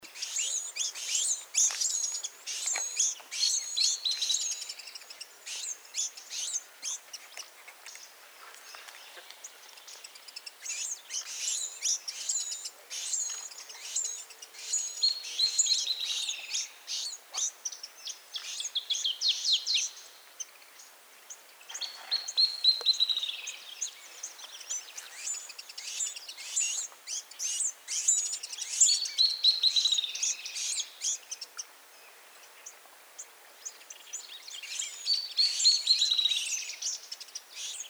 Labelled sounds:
Plain-tailed Warbling Finch (Microspingus alticola)
- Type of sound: song
- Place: N of San Marcos, Cajamarca, Peru
- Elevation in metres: 3500
- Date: 2013-06-13 09:00
- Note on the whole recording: Apparent song in response to playback from a pair in short (3-6m) semi-humid temperate shrub-woodland (including Gynoxys) in a shaded valley. The pair came from quite a distance downslope, traveling almost up to us at the upper edge of the forest